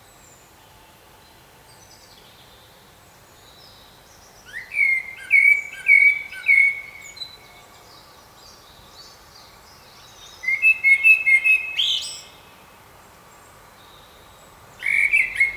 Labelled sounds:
Common Blackbird (Turdus merula)
- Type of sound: song